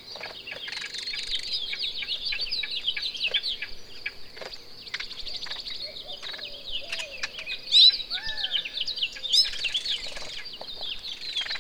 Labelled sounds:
Hooded Oriole (Icterus cucullatus)
- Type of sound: call